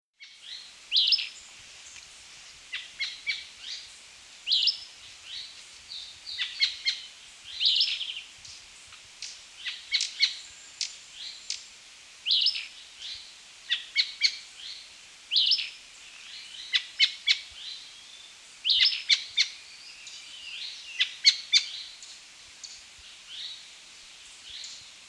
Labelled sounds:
Sierran Elaenia (Elaenia pallatangae)
- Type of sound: call, dawn song
- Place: R.N. Rio Blanco, Caldas, Colombia
- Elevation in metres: 2600
- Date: 2009-12-30 07:00